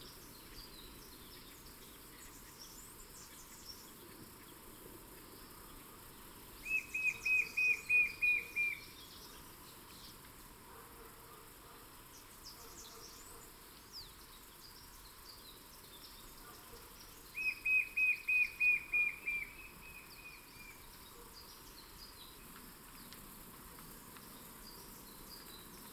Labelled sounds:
White-shouldered Fire-eye (Pyriglena leucoptera)
- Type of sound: song